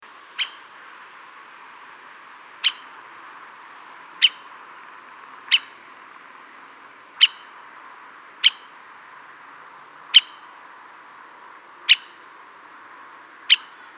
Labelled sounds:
Syrian Woodpecker (Dendrocopos syriacus)
- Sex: female
- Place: Gmina Raszyn (near Falenty), Pruszków County, Masovian Voivodeship, Poland
- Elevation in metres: 110
- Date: 2013-11-11 14:05